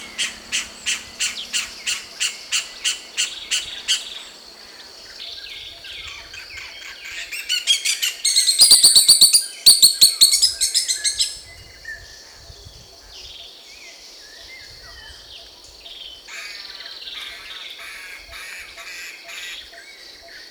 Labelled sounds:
Black-and-red Broadbill (Cymbirhynchus macrorhynchos)
- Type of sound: alarm call, call
- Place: Cát Tiên National Park, Vietnam
- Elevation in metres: 130
- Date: 2018-03-26 06:30
- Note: 5 birds on bare branches above the road north of Park HQ